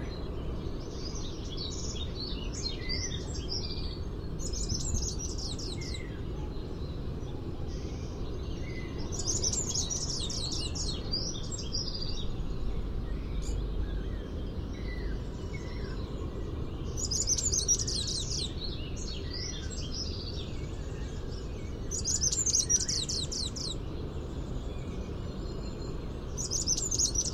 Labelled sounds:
Cinnamon-bellied Flowerpiercer (Diglossa baritula)
- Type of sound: song